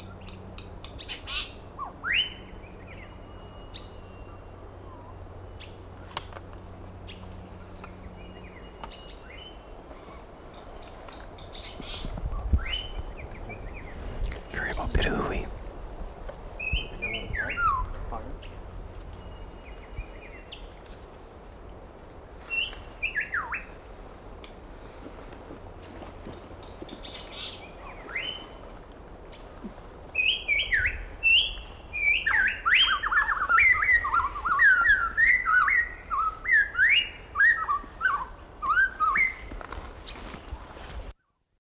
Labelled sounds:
Southern Variable Pitohui (Pitohui uropygialis)
- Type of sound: song